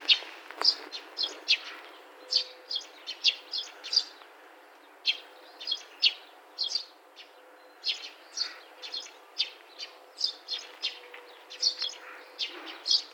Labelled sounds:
Eurasian Tree Sparrow (Passer montanus)
- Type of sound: call, song
- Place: Bobingen / Schwettinger -in Bayern, Germany
- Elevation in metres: 516
- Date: 2021-03-08